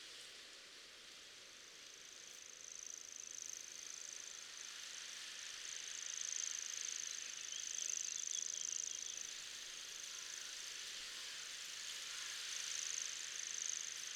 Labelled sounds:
Common Grasshopper Warbler (Locustella naevia)
- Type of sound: song